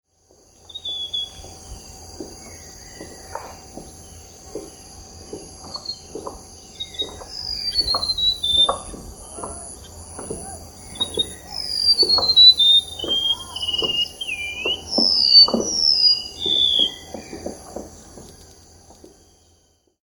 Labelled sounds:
Golden-bellied Gerygone (Gerygone sulphurea)
- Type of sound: song
- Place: Nopparat Thara NP, Krabi, Thailand
- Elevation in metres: 100
- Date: 2009-01-04 09:00